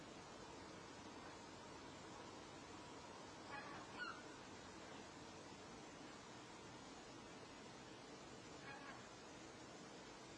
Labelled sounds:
Greater White-fronted Goose (Anser albifrons)
- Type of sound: flight call
- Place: Lekkerkerk, Nederlek, Zuid-Holland, Netherlands
- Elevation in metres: -2
- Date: 2019-09-19 23:55